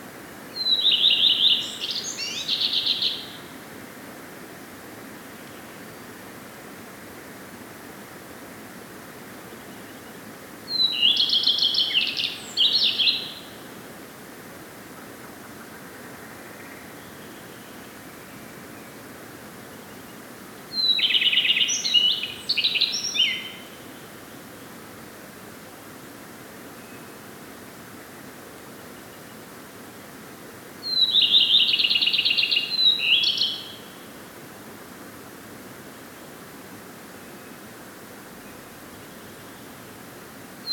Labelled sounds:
Common Redstart (Phoenicurus phoenicurus)
- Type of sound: song